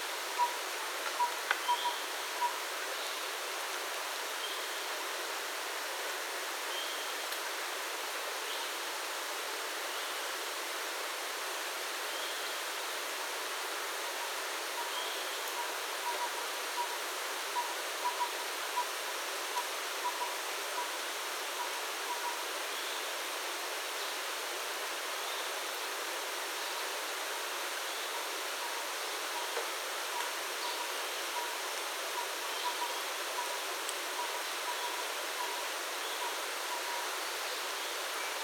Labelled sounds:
Collared Owlet (Taenioptynx brodiei)
- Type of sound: song